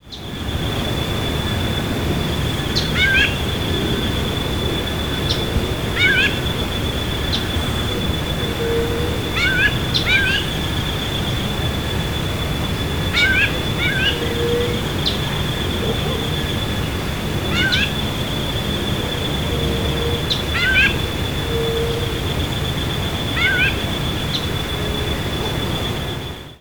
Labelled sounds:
Rufous-bellied Thrush (Turdus rufiventris)
- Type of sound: call
- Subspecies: rufiventris
- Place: Serra dos Cocais, Valinhos, São Paulo, Brazil
- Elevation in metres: 800
- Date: 2020-06-08 06:42